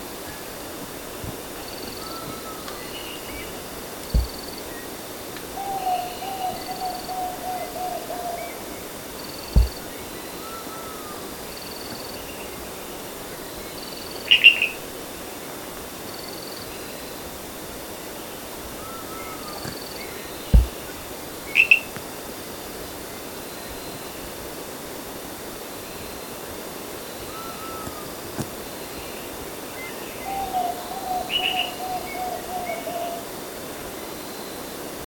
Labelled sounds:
Whiskered Pitta (Erythropitta kochi)